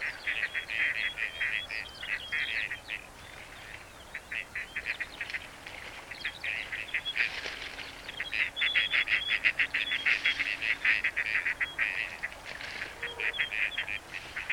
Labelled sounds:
Gadwall (Mareca strepera)
- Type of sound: call